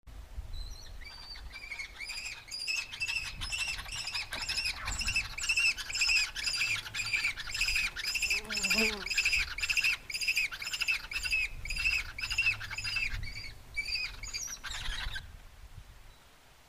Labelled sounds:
Lesser Kestrel (Falco naumanni)
- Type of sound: call
- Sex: female, male
- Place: el planerón, belchite, zaragoza, aragón, Spain
- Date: 2017-04-24
- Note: Grabado en un cortijo abandonado situado en una zona de estepa árida mezclada con cereal de secano